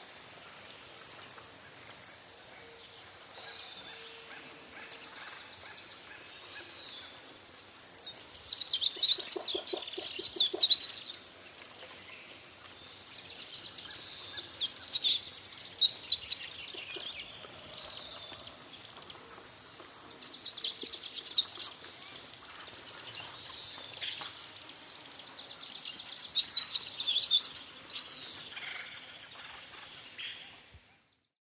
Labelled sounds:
American Yellow Warbler (Setophaga aestiva)
- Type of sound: song